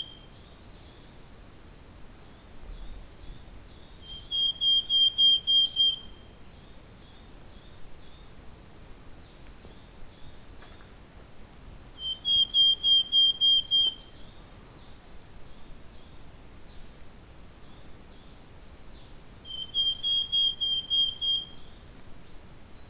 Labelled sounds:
Willow Tit (Poecile montanus)